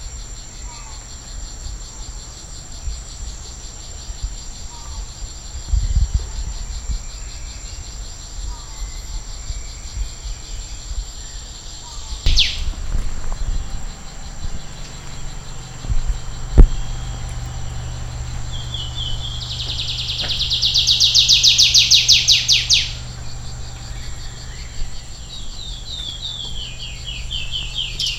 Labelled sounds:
Buff-rumped Warbler (Myiothlypis fulvicauda)
- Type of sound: song